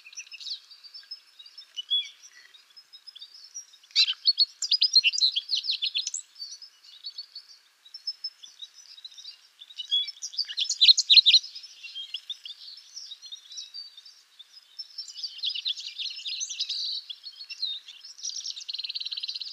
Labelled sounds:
Lawrence's Goldfinch (Spinus lawrencei)